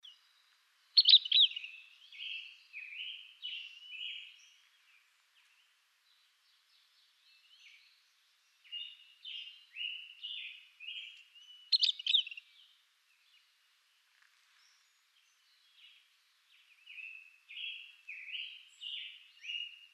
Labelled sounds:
Buff-breasted Flycatcher (Empidonax fulvifrons)
- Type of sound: song phrases
- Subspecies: pygmaeus
- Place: Rucker Canyon, Chiricahua Mountains, United States
- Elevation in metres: 1700
- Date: 2015-05-31 09:10
- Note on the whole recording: a variety of song-type phrases from medium height